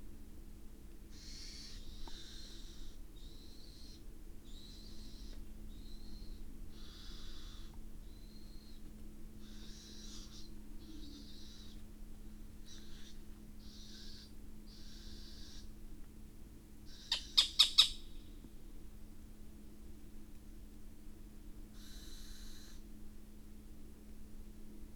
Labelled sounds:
Little Owl (Athene noctua)
- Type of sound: call